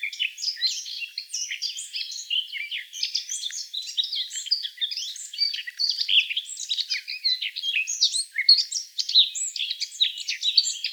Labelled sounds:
Eurasian Blackcap (Sylvia atricapilla)